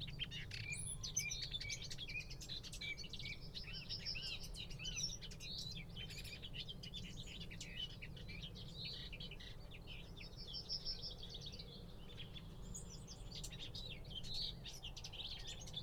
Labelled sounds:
Lesser Whitethroat (Curruca curruca)